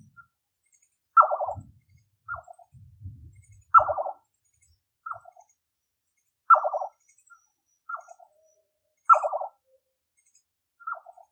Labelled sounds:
Jerdon's Nightjar (Caprimulgus atripennis)
- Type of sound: call